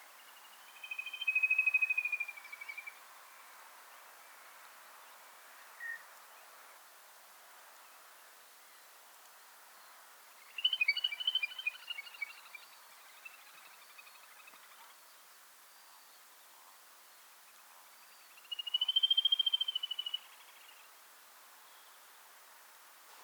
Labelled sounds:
Little Grebe (Tachybaptus ruficollis)
- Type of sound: song
- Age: adult
- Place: Gmina Podegrodzie (near Brzezna), nowosądecki, Małopolskie, Poland
- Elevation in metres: 300
- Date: 2021-04-02 07:30